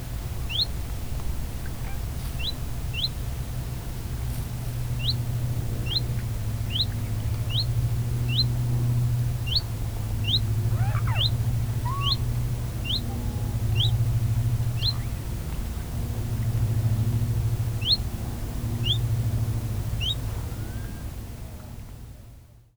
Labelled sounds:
Common Chiffchaff (Phylloscopus collybita)
- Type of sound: call